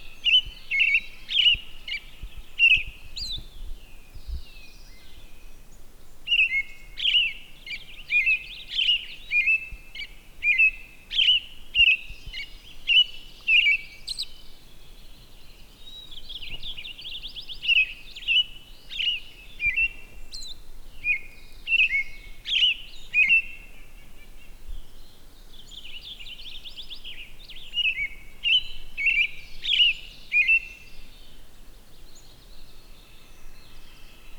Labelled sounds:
American Robin (Turdus migratorius)
- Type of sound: song